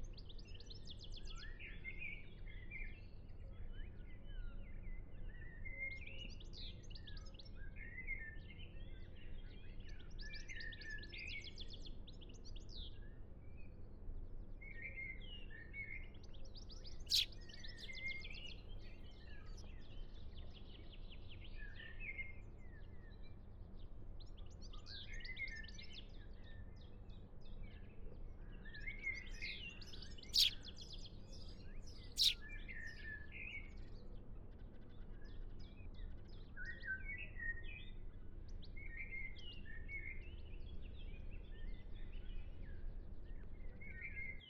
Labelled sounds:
Eurasian Tree Sparrow (Passer montanus)
- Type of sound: call